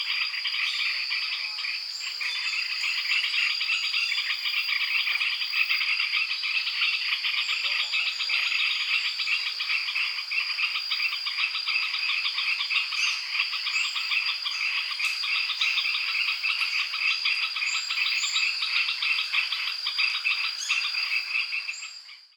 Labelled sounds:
Olive-winged Bulbul (Pycnonotus plumosus)
- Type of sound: call
- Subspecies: plumosus
- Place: Pulau Ubin, near Noordin, Singapore
- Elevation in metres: 20
- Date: 2021-08-07 12:00